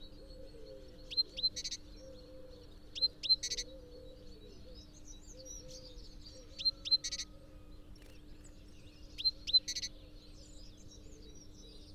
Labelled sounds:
Great Tit (Parus major)
- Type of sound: call